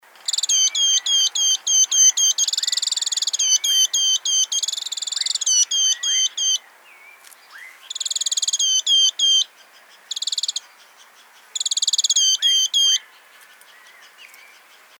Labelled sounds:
Spectacled Parrotbill (Sinosuthora conspicillata)
- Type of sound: song
- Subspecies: conspicillata
- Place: Jiuzhaigou (town), Sichuan, China
- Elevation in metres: 2000
- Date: 2006-05-16 17:00
- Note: Originally uploaded as Spectacled Fulvetta. ID changed based on comments by Duncan Wilson in the forum